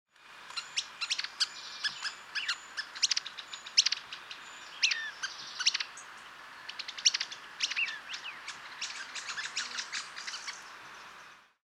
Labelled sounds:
White-throated Tyrannulet (Mecocerculus leucophrys)
- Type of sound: call
- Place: Potreros de Yala, Jujuy, Argentina
- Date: 2013-10-19 08:00